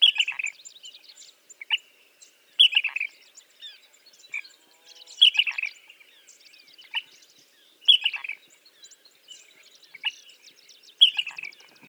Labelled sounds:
Ash-throated Flycatcher (Myiarchus cinerascens)
- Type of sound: dawn song